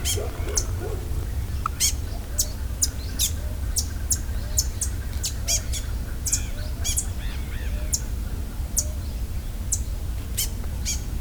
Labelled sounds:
Guira Tanager (Hemithraupis guira)